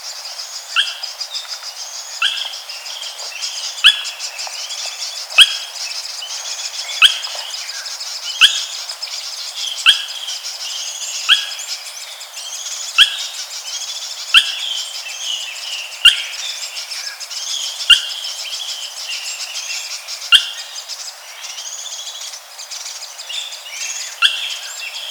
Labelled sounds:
African Goshawk (Accipiter tachiro)
- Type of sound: call